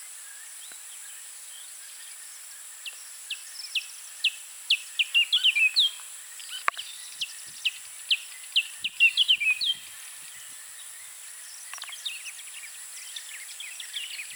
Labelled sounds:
Moustached Grass Warbler (Melocichla mentalis)
- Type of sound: call